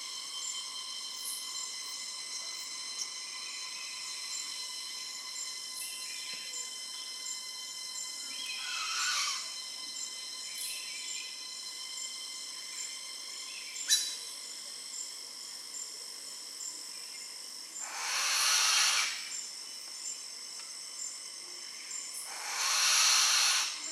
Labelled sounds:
Tan-capped Catbird (Ailuroedus geislerorum)
- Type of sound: song